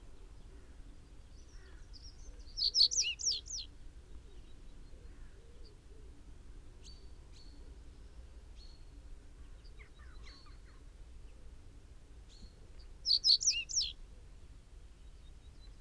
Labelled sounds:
Common Reed Bunting (Emberiza schoeniclus)
- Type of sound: song
- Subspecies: schoeniclus
- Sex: male
- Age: adult
- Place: Ryedale District, (near Helperthorpe), North Yorkshire, England, United Kingdom
- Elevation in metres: 80
- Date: 2021-03-20 07:35